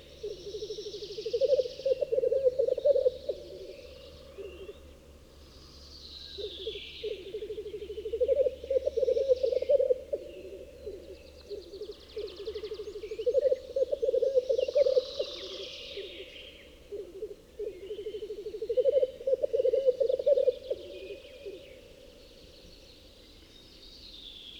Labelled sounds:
Black Grouse (Lyrurus tetrix)
- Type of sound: display